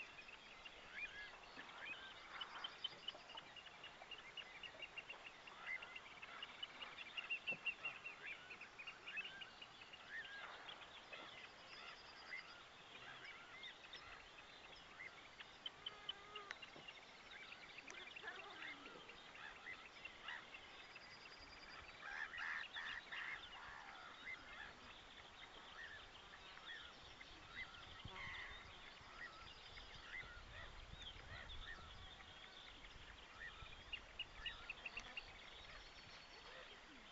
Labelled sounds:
Little Ringed Plover (Charadrius dubius)